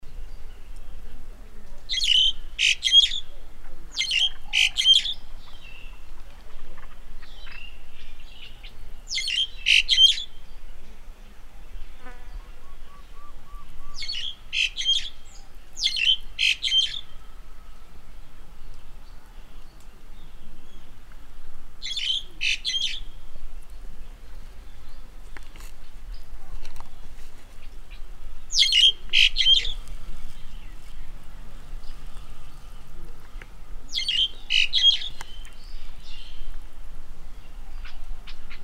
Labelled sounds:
Black-collared Starling (Gracupica nigricollis)
- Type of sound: song
- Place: Pun-Pun Organic Farm, Amphoe Mae Taeng, Chang Wat Chiang Mai, Thailand
- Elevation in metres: 380
- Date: 2016-01-19 13:20
- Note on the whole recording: Bird 30-40m up a slope in an orchard of fruiting trees. Dry, warm, clear air conditions